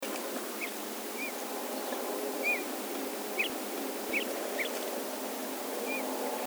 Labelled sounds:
Desert Lark (Ammomanes deserti)
- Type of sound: call
- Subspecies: phoenicuroides
- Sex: male
- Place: Jethwai, Jaisalmer, Rajasthan, India
- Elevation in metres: 220
- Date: 2013-01-21 16:50